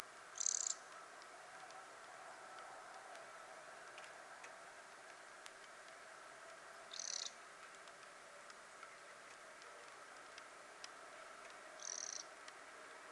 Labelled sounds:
Mistle Thrush (Turdus viscivorus)
- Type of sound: flight call
- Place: Kudowa-Zdrój, Powiat kłodzki, Dolnośląskie, Poland
- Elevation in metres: 360
- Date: 2020-10-23 07:40